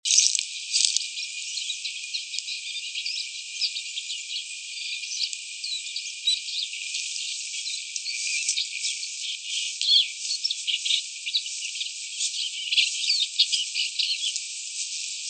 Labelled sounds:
Moustached Warbler (Acrocephalus melanopogon)
- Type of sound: song
- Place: Ravanhar, Unnao, Uttar Pradesh, India
- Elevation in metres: 120
- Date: 2022-02-13 14:06
- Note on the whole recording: Moustached warbler responded to the calls